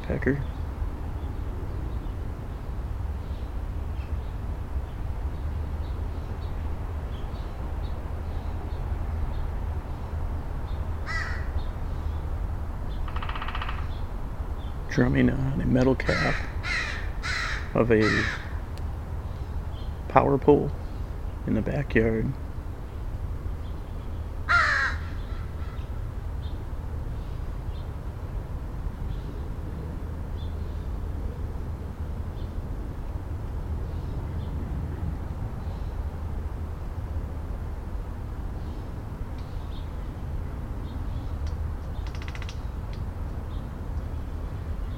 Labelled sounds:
Downy Woodpecker (Dryobates pubescens)
- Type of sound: drumming